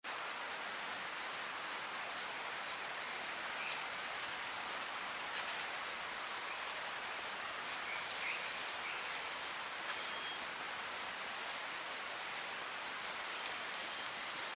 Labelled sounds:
Scale-throated Hermit (Phaethornis eurynome)
- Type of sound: song
- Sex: male
- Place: Teresópolis, Rio de Janeiro, Brazil
- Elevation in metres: 1200
- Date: 2017-10-19 10:30
- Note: About 20ft above in understory of mature Atlantic rain forest. Lekking with other nearby individuals. Different individual and slightly different song than XC391829